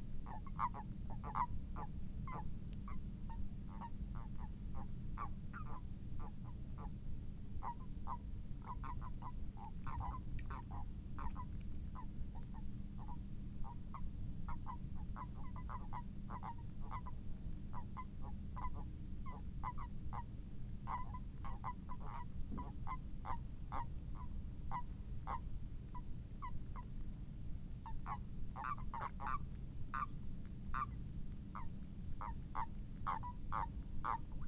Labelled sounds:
Common Toad (Bufo bufo)
- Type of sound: advertisement call